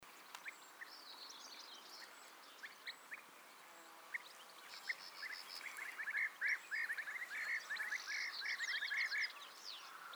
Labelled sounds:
European Bee-eater (Merops apiaster)
- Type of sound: call, song
- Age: adult
- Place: RSPB Bee Eaters Viewpoint (near Trimingham), Norfolk, England, United Kingdom
- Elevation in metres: 70
- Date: 2022-06-08 18:58